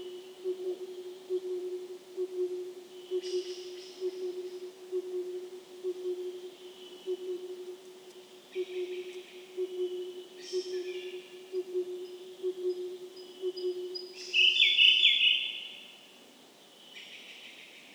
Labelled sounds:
Siberian Blue Robin (Larvivora cyane)
- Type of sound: song